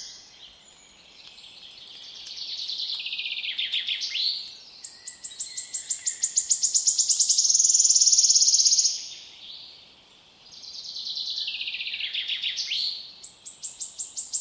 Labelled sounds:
Wood Warbler (Phylloscopus sibilatrix)
- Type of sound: song